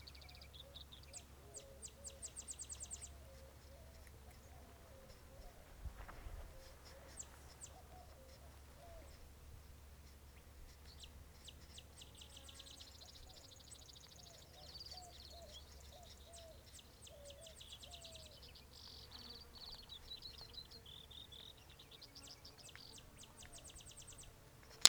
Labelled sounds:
Rufous-winged Sparrow (Peucaea carpalis)
- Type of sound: song